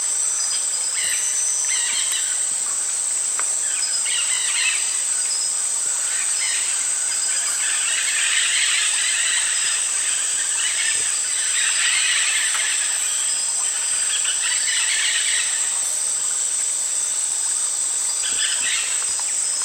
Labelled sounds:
Painted Parakeet (Pyrrhura picta)
- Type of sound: call, flight call
- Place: Regina, Rivière de la Manaré, French Guiana
- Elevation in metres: 50
- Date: 2019-04-21 09:30